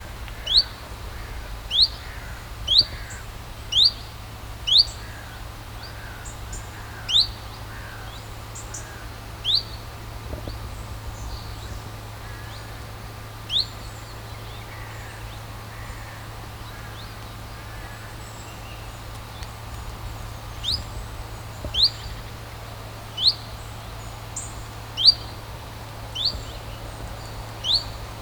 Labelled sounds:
Common Chiffchaff (Phylloscopus collybita)
- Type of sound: call
- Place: Marcaria, Provincia di Mantova, Lombardia, Italy
- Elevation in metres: 20
- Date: 2020-10-24 09:30